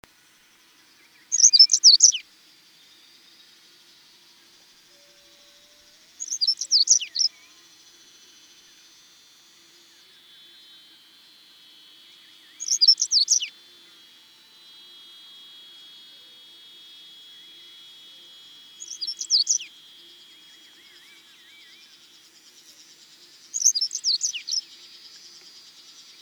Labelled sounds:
Hellmayr's Pipit (Anthus hellmayri)
- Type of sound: song
- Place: Road to Pedra do Baú, Campos do Jordão, SP, Brazil
- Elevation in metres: 1700
- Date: 2002-04-03 08:43
- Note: On a small bush on a grassy hillside at the edge of montane forest. Same bird as in XC84405